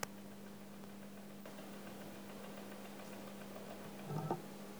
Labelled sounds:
Fuss' Bright Bush-cricket (Poecilimon fussii)
- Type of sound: calling song
- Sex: male
- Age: adult
- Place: Budapest, Hungary
- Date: 1991-08-08
- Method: studio recording
- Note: Filename: pofu9101_250.wav; light: no lamp; tape no.: R91-1; in Gazekaefig aufgenommen; Mikroentfernung 8 cm, seitlich oben